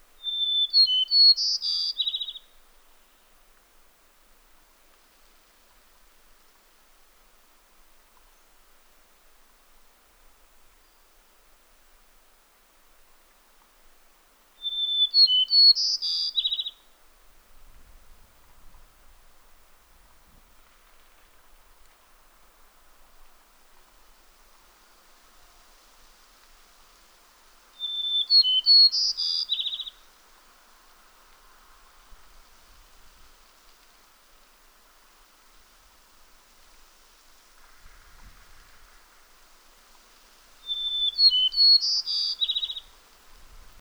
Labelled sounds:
White-crowned Sparrow (Zonotrichia leucophrys)
- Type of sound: song